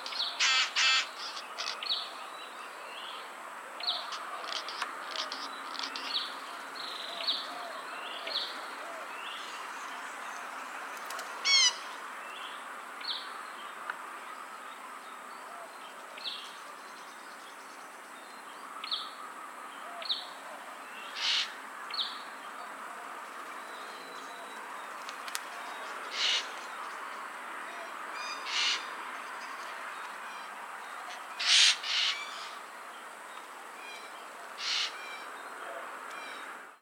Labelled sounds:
Long-tailed Parakeet (Psittacula longicauda)
- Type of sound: call
- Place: Kota Kinabalu District (near Kota Kinabalu), Bahagian Pantai Barat, Sabah, Malaysia
- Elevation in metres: 0
- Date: 2023-02-06 18:00
- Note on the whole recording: park, near the holes high on the tree